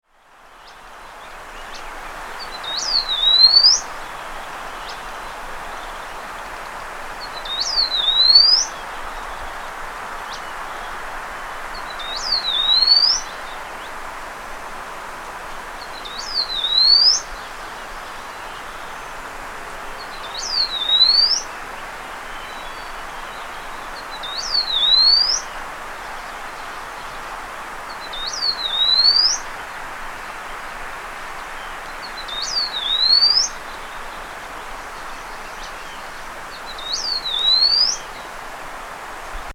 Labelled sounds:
Aberrant Bush Warbler (Horornis flavolivaceus)
- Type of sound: song
- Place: Sapa, Vietnam
- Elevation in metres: 1600